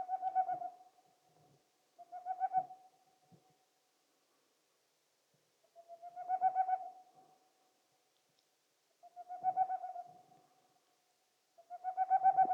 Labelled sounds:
Boreal Owl (Aegolius funereus)
- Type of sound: song